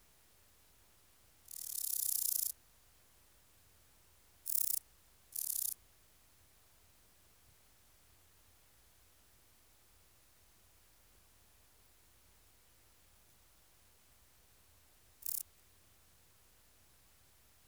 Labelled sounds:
Omocestus haemorrhoidalis
- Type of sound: calling song, rivalry song
- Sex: male
- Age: adult
- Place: Eschede, Military grounds Rheinmetall, Germany
- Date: 1993-09-01
- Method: studio recording
- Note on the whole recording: 2m,roep+beetje rivaliteit,op bodem van S, 25,5°C, setting:4